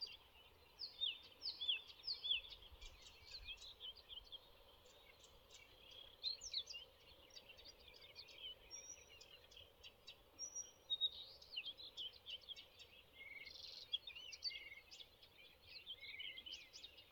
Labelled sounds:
Blyth's Reed Warbler (Acrocephalus dumetorum)
- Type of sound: song